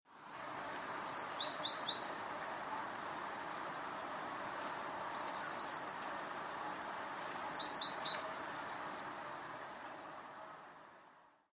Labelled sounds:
Great Tit (Parus major)
- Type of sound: call
- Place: Genneper Parken, Eindhoven, Noord-Brabant, Netherlands
- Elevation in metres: 20
- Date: 2019-11-13 13:44